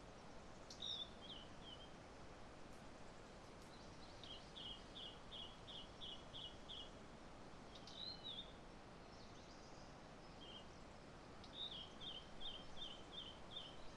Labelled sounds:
Zappey's Flycatcher (Cyanoptila cumatilis)
- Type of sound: song